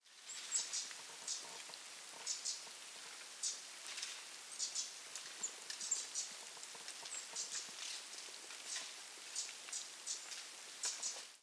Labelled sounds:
Eurasian Wren (Troglodytes troglodytes)
- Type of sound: call
- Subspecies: hyrcanus
- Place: Naharkhoran trail, Gorgan, Golestan Province, Iran
- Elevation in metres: 950
- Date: 2019-11-23 11:40